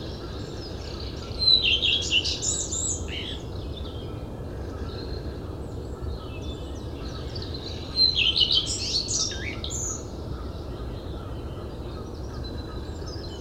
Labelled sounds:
Common Redstart (Phoenicurus phoenicurus)
- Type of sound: song